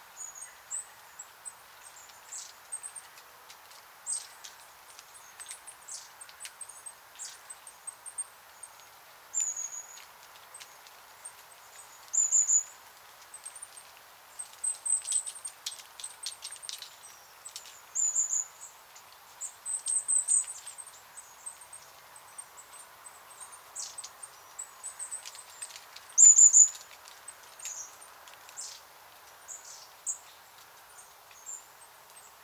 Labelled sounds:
Long-tailed Tit (Aegithalos caudatus)
- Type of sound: call